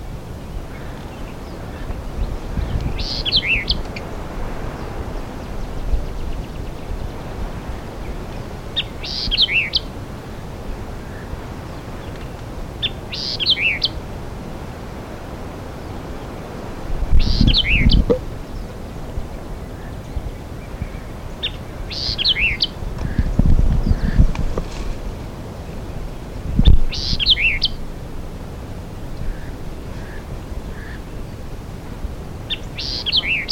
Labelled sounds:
White-eyed Vireo (Vireo griseus)
- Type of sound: song